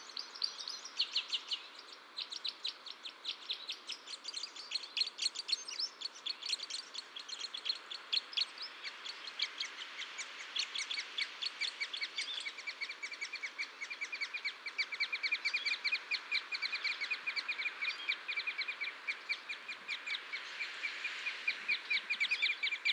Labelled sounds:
Red Crossbill (Loxia curvirostra)